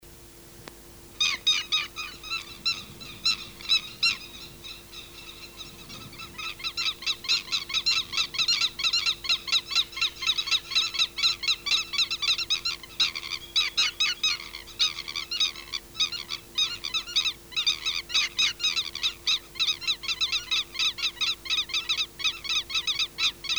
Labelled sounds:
Andean Lapwing (Vanellus resplendens)
- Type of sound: call
- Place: Laguna de los Pozuelos, Jujuy, Argentina
- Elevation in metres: 3500
- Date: 1984-01-24